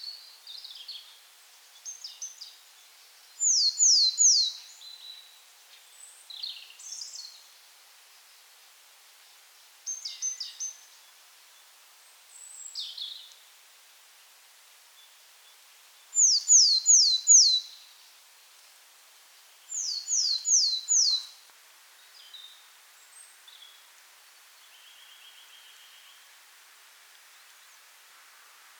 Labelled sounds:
Willow Tit (Poecile montanus)
- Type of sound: song